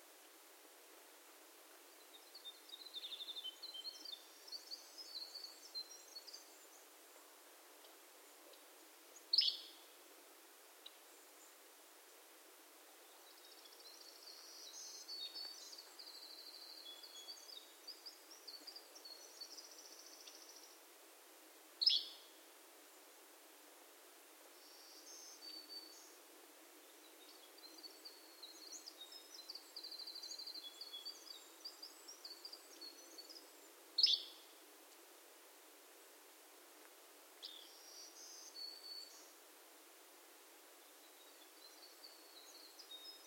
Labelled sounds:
Yellow-bellied Flycatcher (Empidonax flaviventris)
- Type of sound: song